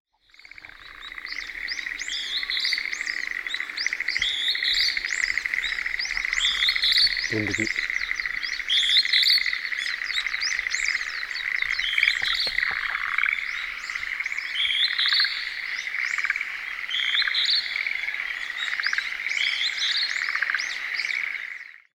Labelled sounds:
Rufous Hawk-Cuckoo (Hierococcyx hyperythrus)
- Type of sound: song
- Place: Kanagawa Prefecture (near Ōiso-machi), Kanagawa-ken, Japan
- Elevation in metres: 20
- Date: 2017-05-21 04:30
- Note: Habitat: Rice filed at woods. Behavior: Sing if flying slowly